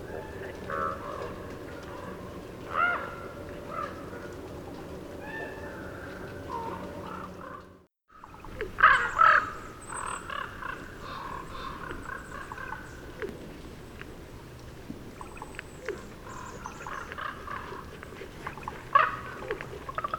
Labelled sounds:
Northern Raven (Corvus corax)
- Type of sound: call